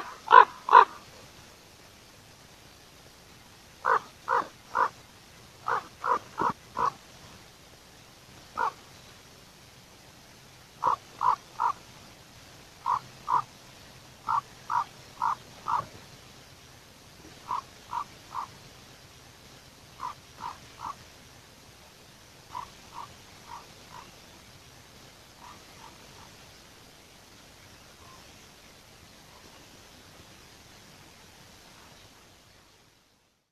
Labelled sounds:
Northern Raven (Corvus corax)
- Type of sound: flight call